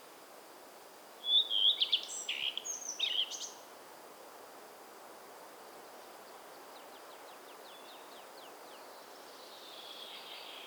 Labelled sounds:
Common Redstart (Phoenicurus phoenicurus)
- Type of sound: song